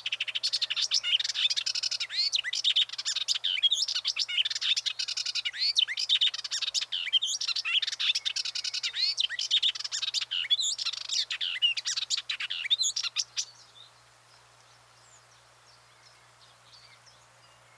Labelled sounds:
Melodious Warbler (Hippolais polyglotta)
- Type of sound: song